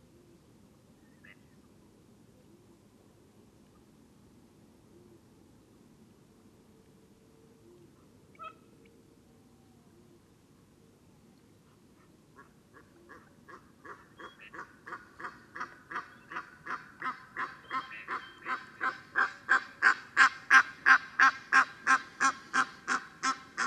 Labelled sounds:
Egyptian Goose (Alopochen aegyptiaca)
- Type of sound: alarm call